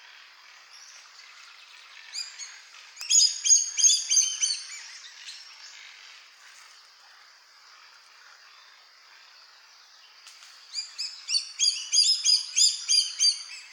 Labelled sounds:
Common Black Hawk (Buteogallus anthracinus)
- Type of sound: song